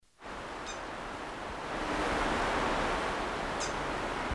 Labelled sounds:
Buff-winged Starfrontlet (Coeligena lutetiae)
- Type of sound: call
- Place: Finca La Carbonera (canon del rio Toche), Tolima, Colombia
- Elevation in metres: 2900
- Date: 1998-09-27 13:17